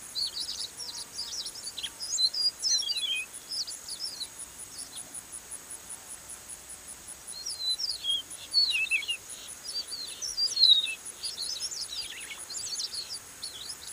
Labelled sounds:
Eastern Meadowlark (Sturnella magna)
- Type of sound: song